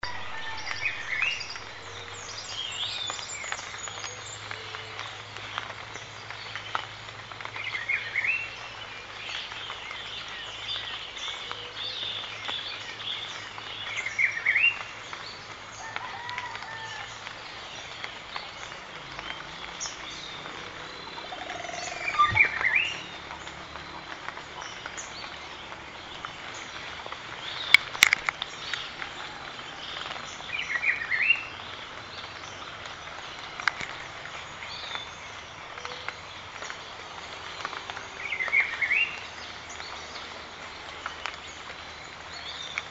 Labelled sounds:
Rufous-browed Peppershrike (Cyclarhis gujanensis)
- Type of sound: song
- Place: La Soledad Tunnel, 20 km NW Barinitas, Barinas, Venezuela
- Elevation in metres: 1600
- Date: 2011-03-01 07:30